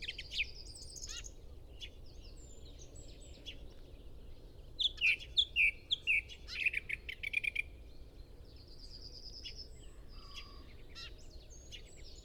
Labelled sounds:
Song Thrush (Turdus philomelos)
- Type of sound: song